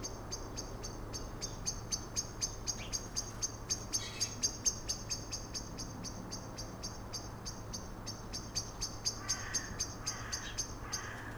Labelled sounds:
Common Blackbird (Turdus merula)
- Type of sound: alarm call